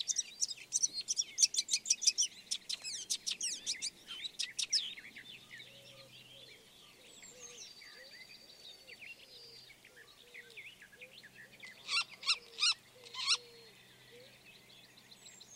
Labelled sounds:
Red-backed Shrike (Lanius collurio)